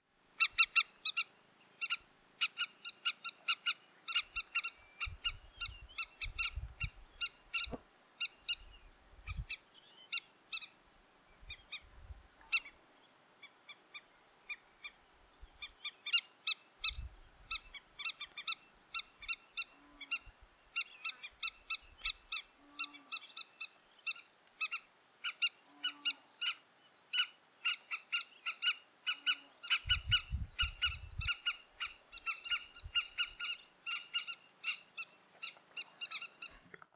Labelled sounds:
River Lapwing (Vanellus duvaucelii)
- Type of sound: alarm call
- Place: Ban Xènouan, Songkhone, Savannakhet Province, Laos
- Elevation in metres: 110
- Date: 2024-03-16 07:30
- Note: Pair near breeding site, warning